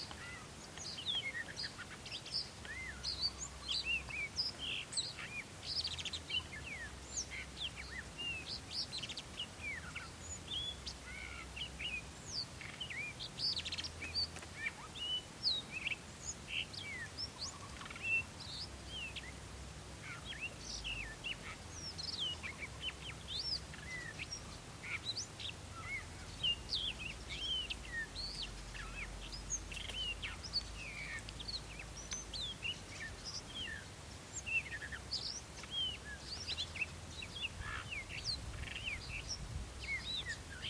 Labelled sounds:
Cape Rock Thrush (Monticola rupestris)
- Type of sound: song
- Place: Grahamstown, Western District, Eastern Cape, South Africa
- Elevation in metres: 600
- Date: 2016-05-13 10:00
- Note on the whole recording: Bird seen singing quietly from a powerline in a suburb